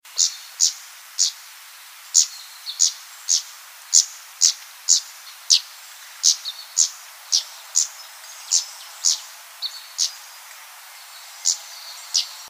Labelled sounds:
Red-capped Flowerpecker (Dicaeum geelvinkianum)
- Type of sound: call
- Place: Baliem Valley, Indonesia
- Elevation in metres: 3400
- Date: 2009-07-28